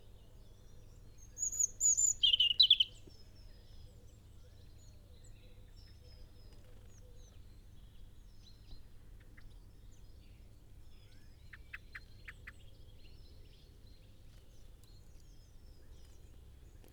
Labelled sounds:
European Robin (Erithacus rubecula)
- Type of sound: song
- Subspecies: melophilus
- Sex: male
- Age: adult
- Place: Ryedale District (near Helperthorpe), North Yorkshire, England, United Kingdom
- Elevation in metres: 80
- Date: 2020-01-20 07:58